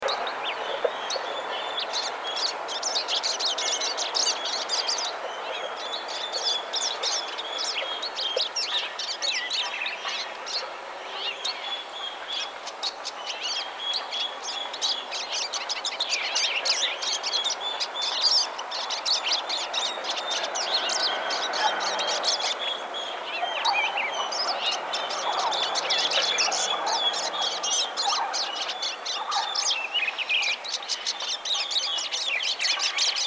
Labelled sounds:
Pine Siskin (Spinus pinus)
- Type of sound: song
- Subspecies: perplexus
- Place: northeast of San Cristobal de las Casas, Chiapas, Mexico
- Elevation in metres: 2800
- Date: 2015-03-20 07:29